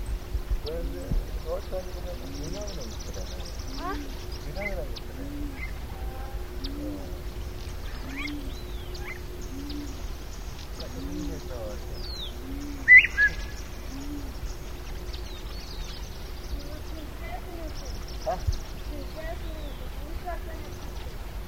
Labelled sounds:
Huayco Tinamou (Rhynchotus maculicollis)
- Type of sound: song